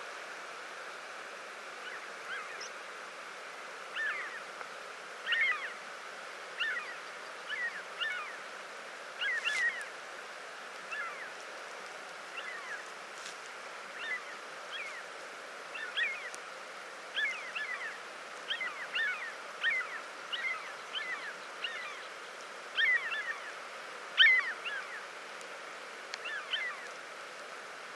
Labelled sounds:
Long-tailed Jaeger (Stercorarius longicaudus)